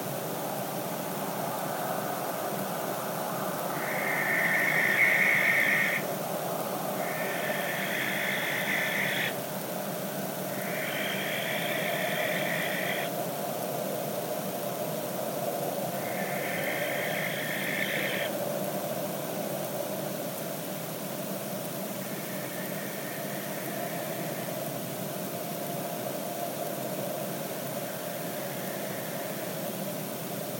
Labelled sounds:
Western Barn Owl (Tyto alba)
- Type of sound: nocturnal flight call
- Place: Home, Highland Council, Scotland, United Kingdom
- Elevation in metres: 70
- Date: 2020-05-08 02:30